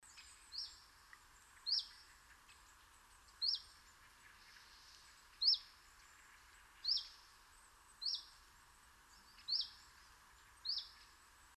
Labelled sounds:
Common Chiffchaff (Phylloscopus collybita)
- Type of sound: call
- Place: Meadow Nannhofen, Oberbayern, Bayern, Germany
- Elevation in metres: 550
- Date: 2017-08-31 10:00